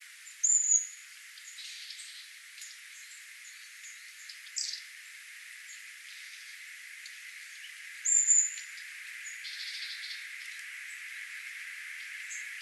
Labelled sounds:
Long-tailed Tit (Aegithalos caudatus)
- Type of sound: alarm call, call
- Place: Siebentischwald, Augsburg, Bavarian Swabia, Bavaria, Germany
- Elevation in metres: 500
- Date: 2014-09-17 09:30